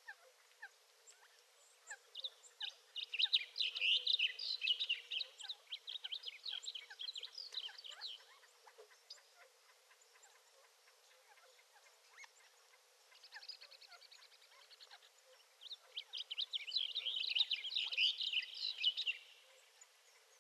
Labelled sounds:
Blue Grosbeak (Passerina caerulea)
- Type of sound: song